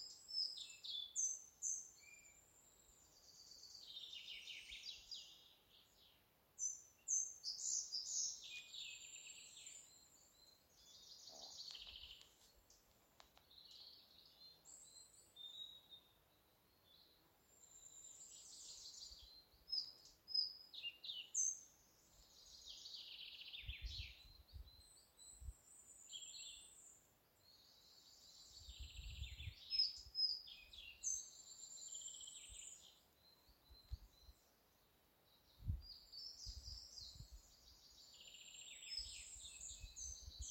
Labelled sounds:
Collared Flycatcher (Ficedula albicollis)
- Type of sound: song